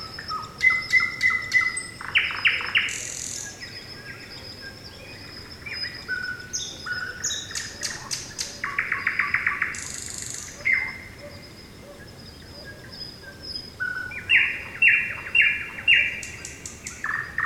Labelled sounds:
Thrush Nightingale (Luscinia luscinia)
- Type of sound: song